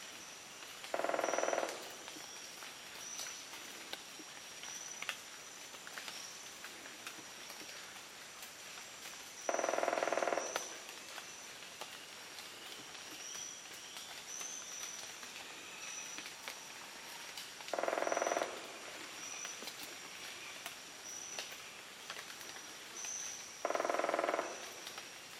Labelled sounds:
Chestnut Woodpecker (Celeus elegans)
- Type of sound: drumming
- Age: adult
- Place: Sinop, Cascalheiras - Mato Grosso, Brazil
- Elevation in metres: 340
- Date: 2023-02-18 7:49
- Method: in the hand